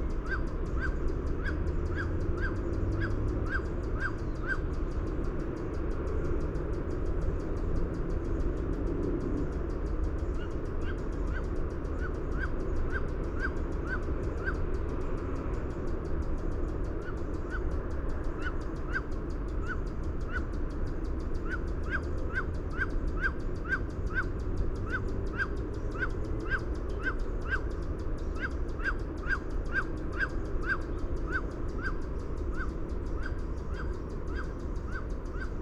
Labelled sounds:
Andean Guan (Penelope montagnii)
- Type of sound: alarm call